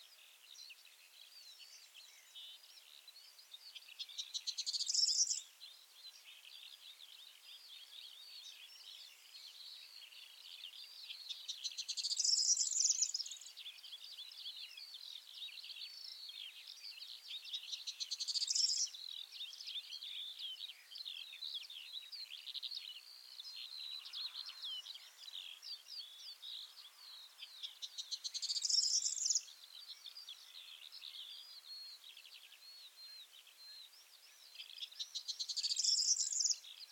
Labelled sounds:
Corn Bunting (Emberiza calandra)
- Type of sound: song